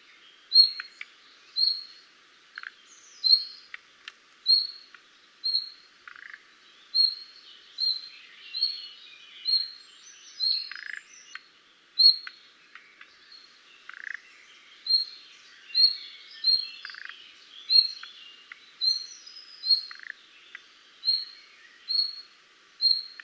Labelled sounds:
Thrush Nightingale (Luscinia luscinia)
- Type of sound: alarm call